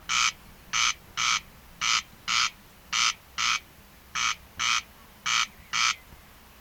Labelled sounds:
Corn Crake (Crex crex)
- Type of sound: dawn song
- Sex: male
- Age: adult
- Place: Arrondissement d'Arras (near Haucourt), Pas-de-Calais, Hauts-de-France, France
- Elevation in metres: 60
- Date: 2021-05-30 20:00